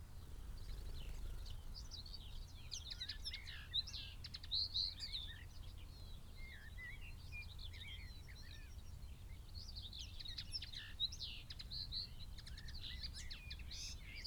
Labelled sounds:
Common Whitethroat (Curruca communis)
- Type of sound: song